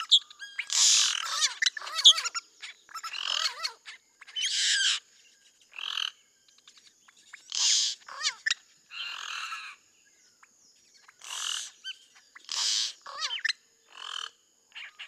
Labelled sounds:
Yellow-rumped Cacique (Cacicus cela)